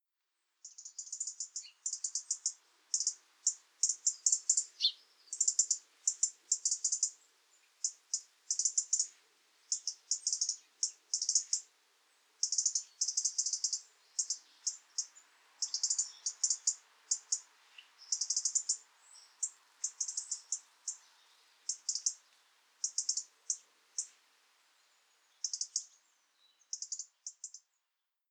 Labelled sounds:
European Robin (Erithacus rubecula)
- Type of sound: alarm call
- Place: Ten Boer, Ten Boer, Groningen, Netherlands
- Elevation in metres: 0
- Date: 2017-10-21 08:57